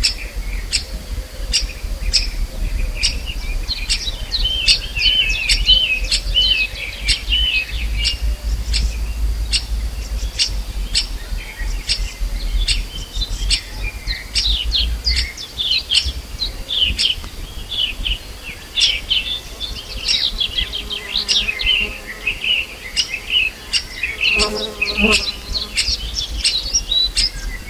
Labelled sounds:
Great Spotted Woodpecker (Dendrocopos major)
- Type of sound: call